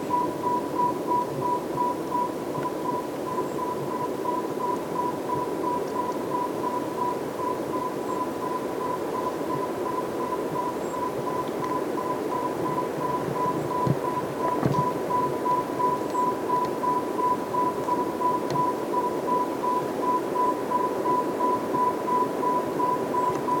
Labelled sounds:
Northern Saw-whet Owl (Aegolius acadicus)